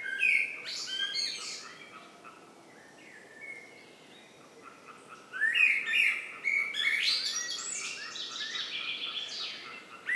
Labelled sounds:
Common Blackbird (Turdus merula)
- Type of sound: song